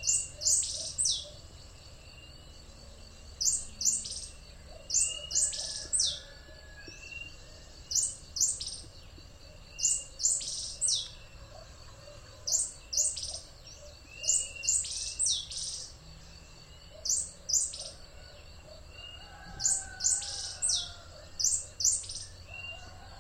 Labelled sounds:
Black-chested Sparrow (Peucaea humeralis)
- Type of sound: song